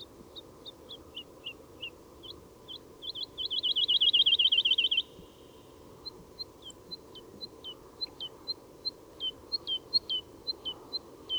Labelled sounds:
Woodlark (Lullula arborea)
- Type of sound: song